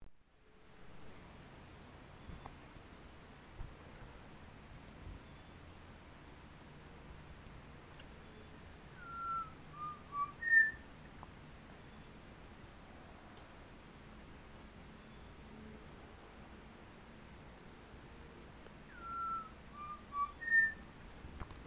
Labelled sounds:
Niceforo's Wren (Thryophilus nicefori)
- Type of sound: song
- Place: Los Santos, Santander, Colombia
- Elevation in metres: 1500
- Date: 2014-10-24 09:30